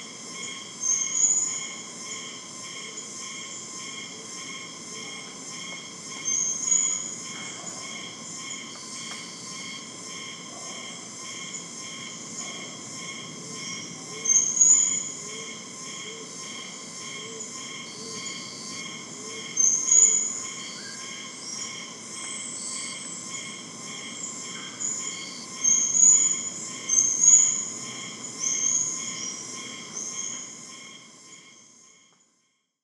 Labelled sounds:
Great Hanging Parrot (Loriculus stigmatus)
- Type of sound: call